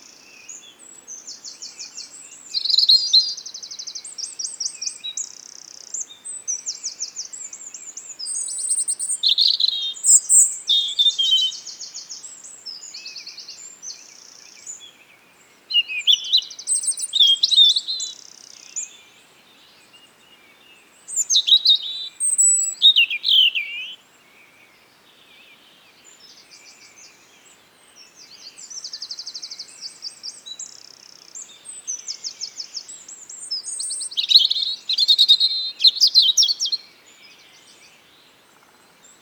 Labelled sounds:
European Robin (Erithacus rubecula)
- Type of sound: song